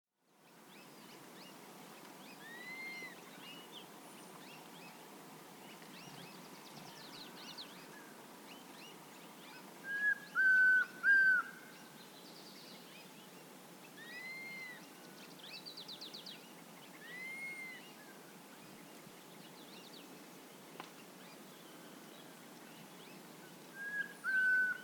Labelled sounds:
Dusky-capped Flycatcher (Myiarchus tuberculifer)
- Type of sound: call
- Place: Corral Grande, Zona Reservada Laquipampa, Ferrenafe, Lambayeque, Peru
- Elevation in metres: 1800
- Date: 2006-02-17